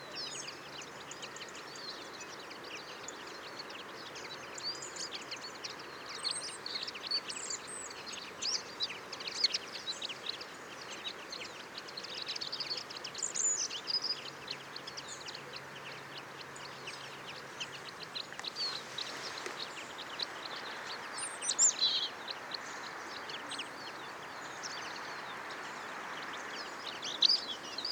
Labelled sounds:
Red Crossbill (Loxia curvirostra)
- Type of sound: flight call
- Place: Lège-Cap-Ferret, Gironde, Nouvelle-Aquitaine, France
- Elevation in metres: 10
- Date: 2019-10-27 08:00